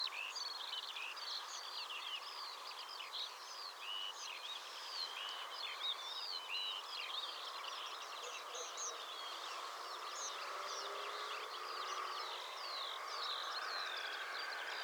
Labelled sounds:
Tree Pipit (Anthus trivialis)
- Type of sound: flight call, three types of calls
- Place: Davron, Yvelines, Île-de-France, France
- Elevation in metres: 110
- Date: 2020-04-11 07:00